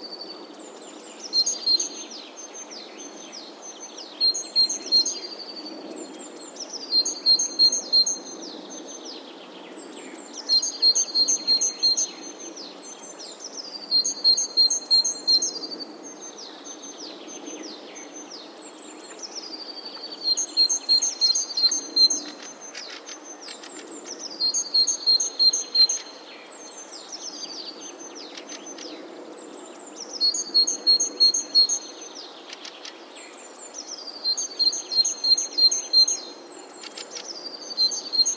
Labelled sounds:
Great Tit (Parus major)
- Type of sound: song